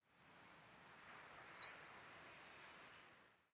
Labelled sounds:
Northern Wheatear (Oenanthe oenanthe)
- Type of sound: alarm call, call
- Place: Lyngøy, Øygarden, Vestland, Norway
- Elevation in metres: 10
- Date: 2023-05-26 09:20